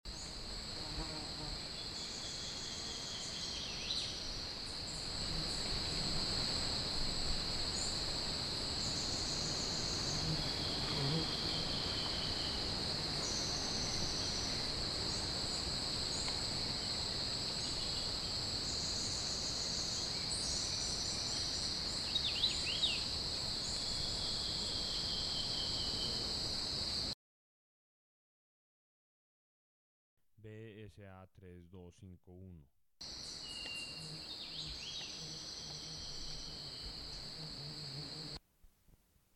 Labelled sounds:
Dusky-capped Greenlet (Pachysylvia hypoxantha)
- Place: PNN Chiribiquete, cuñaré, Colombia
- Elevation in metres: 350
- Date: 2000-01-11